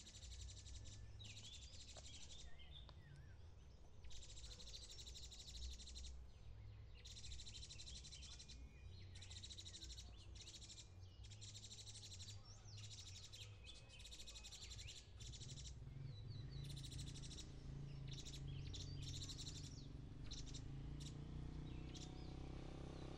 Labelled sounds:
Vinous-throated Parrotbill (Sinosuthora webbiana)
- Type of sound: call